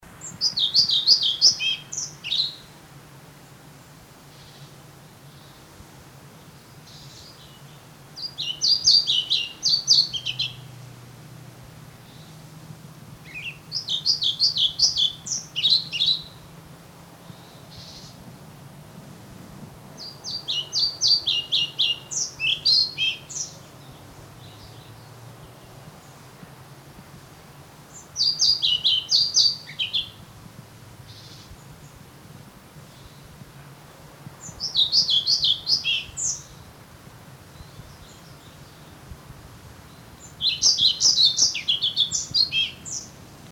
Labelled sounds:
European Pied Flycatcher (Ficedula hypoleuca)
- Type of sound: song
- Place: Fairyhill, Denmark
- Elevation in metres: 25
- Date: 1982-05-24
- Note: Tape ref. 1B 705-725